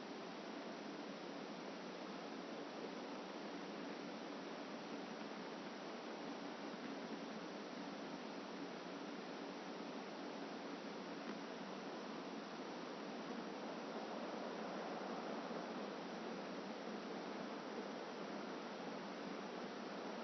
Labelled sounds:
Tawny Owl (Strix aluco)
- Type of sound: song